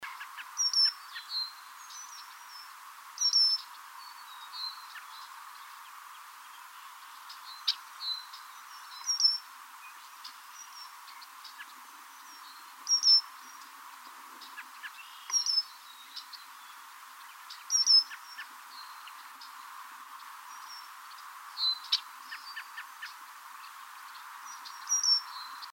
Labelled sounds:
Red-winged Blackbird (Agelaius phoeniceus)
- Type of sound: call
- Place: Hisle Park, United States
- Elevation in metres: 300
- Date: 2015-04-16